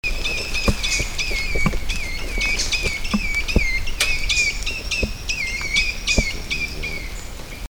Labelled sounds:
Blue-bellied Parrot (Triclaria malachitacea)
- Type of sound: song
- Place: PETAR, Núcleo Caboclos, São Paulo, Brazil
- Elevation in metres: 900
- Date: 2009-06-29 14:30